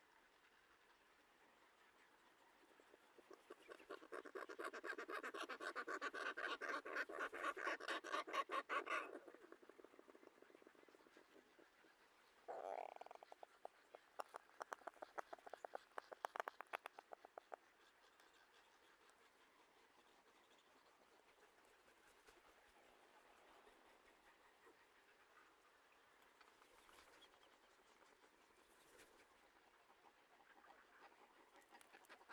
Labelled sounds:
Antarctic Petrel (Thalassoica antarctica)